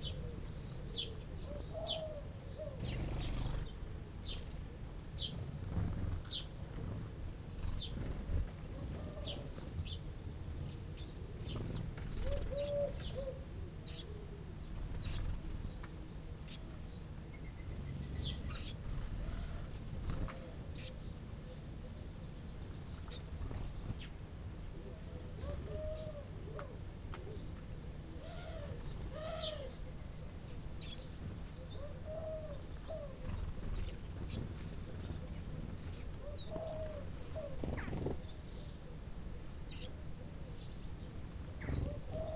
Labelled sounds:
Eurasian Wren (Troglodytes troglodytes)
- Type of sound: call